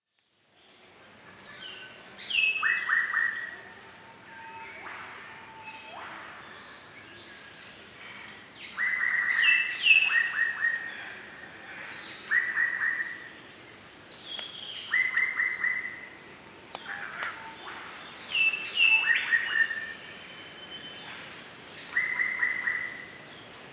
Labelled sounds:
Bower's Shrikethrush (Colluricincla boweri)
- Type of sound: song
- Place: Tully Falls National Park, Queensland, Australia
- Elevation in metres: 900
- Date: 2020-01-20 08:00